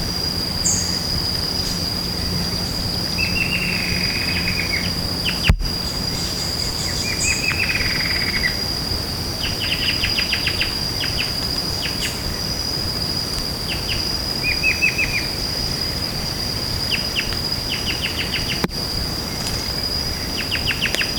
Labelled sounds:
Rufous-margined Antwren (Herpsilochmus rufimarginatus)